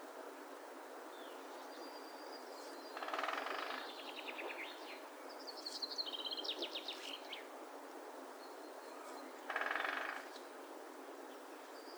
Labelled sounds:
Lesser Spotted Woodpecker (Dryobates minor)
- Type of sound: drumming